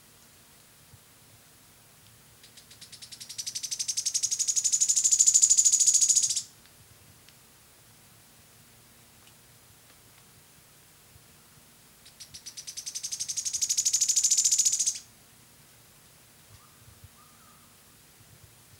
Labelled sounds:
Sharp-tailed Streamcreeper (Lochmias nematura)
- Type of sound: song